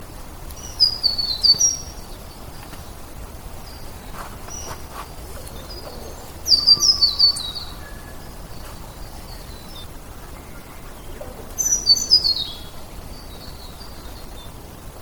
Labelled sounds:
Scarlet Myzomela (Myzomela sanguinolenta)
- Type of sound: song
- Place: Byfield, Australia
- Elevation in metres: 75
- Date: 2010-07-22 06:41
- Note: interval shortened